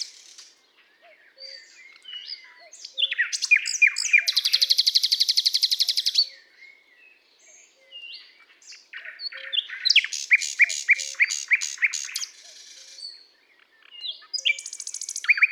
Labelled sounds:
Common Nightingale (Luscinia megarhynchos)
- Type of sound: song